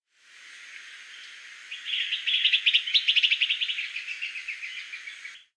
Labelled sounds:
Grey-eared Brushfinch (Atlapetes melanolaemus)
- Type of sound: call
- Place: San Pedro area, Cuzco, Peru
- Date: 2009-07-30 11:00
- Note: ID certainty 100%. (Archiv. tape 547 side A track 27 seq. A)